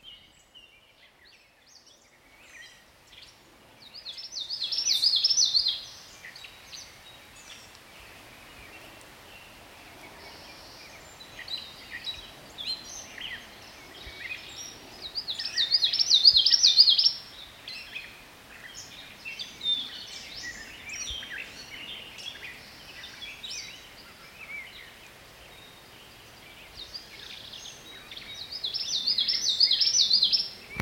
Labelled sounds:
Common Yellowthroat (Geothlypis trichas)
- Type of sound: song
- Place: Bernards, Somerset County, New Jersey, United States
- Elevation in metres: 70
- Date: 2019-06-04 13:00